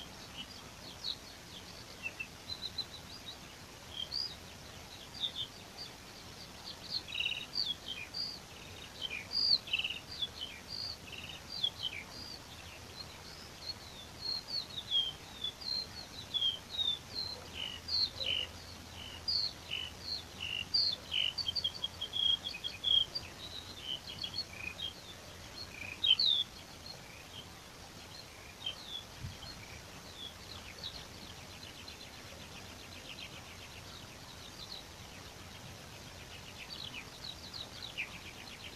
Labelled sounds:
Eurasian Skylark (Alauda arvensis)
- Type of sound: song